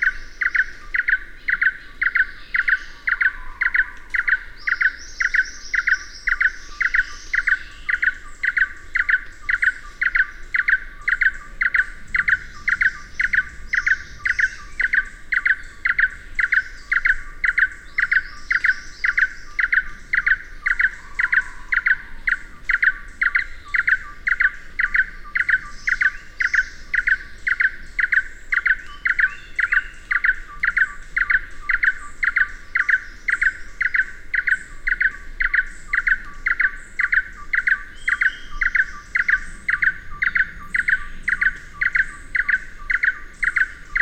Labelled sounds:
Blue-eared Barbet (Psilopogon duvaucelii)
- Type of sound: song